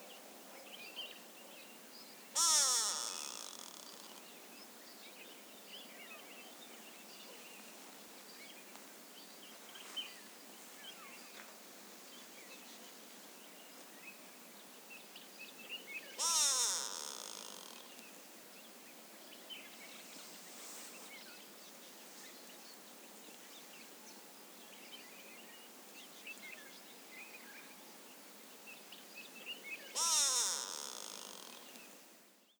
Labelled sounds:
Grey Go-away-bird (Crinifer concolor)
- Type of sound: call